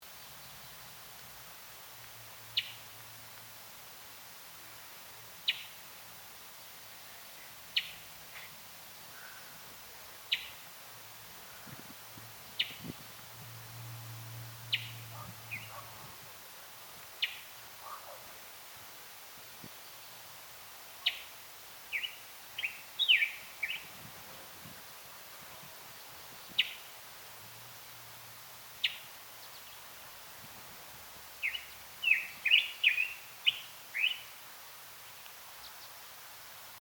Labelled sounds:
Hepatic Tanager (Piranga hepatica)
- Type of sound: call, song
- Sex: male
- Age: adult
- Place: Hualapai Mountains, Mohave County, Arizona, United States
- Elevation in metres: 2200
- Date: 2020-05-14 15:00
- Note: About 20m away in mixed ponderosa pine forest